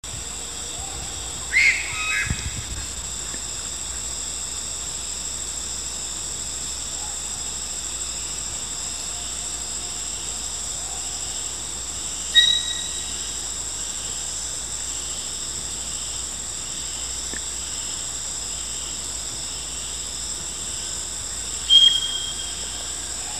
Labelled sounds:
Black-headed Parrot (Pionites melanocephalus)
- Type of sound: call
- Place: Bakhuys mountains, Suriname
- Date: 2006-05-08
- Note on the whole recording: three different call types. score for wel separated whistles-like calls